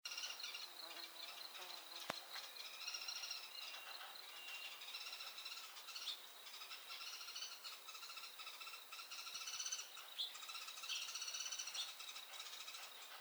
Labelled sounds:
Rufous-crowned Sparrow (Aimophila ruficeps)
- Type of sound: call
- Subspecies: scottii
- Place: Leslie Canyon National Wildlife Refuge, Cochise County, Arizona, United States
- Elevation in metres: 1300
- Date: 2010-06-14 08:03
- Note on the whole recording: thought to be part of courtship, but not positive